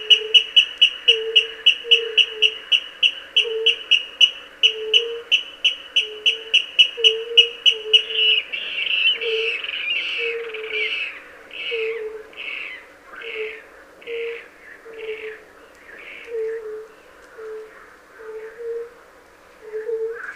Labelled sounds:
Water Rail (Rallus aquaticus)
- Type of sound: call